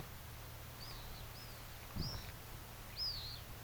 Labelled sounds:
Pallid Swift (Apus pallidus)
- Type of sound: call, flight call
- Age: adult
- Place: Arrondissement de Sartène (near Bonifacio), Corse-du-Sud, Corse, France
- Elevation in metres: 40
- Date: 2023-05-05 16:00